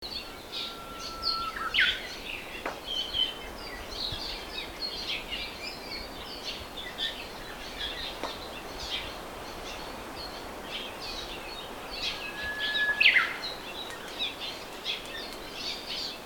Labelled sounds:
Japanese Bush Warbler (Horornis diphone)
- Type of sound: call, song, calls, trill and ?song
- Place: Waikamoi Reserve, Haleakala, Maui Island, Hawaii, United States
- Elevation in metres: 1850
- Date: 2010-06-21 10:00